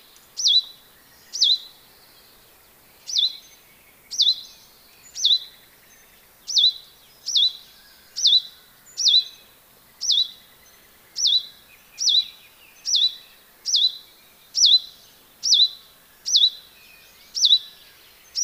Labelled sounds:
Hutton's Vireo (Vireo huttoni)
- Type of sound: song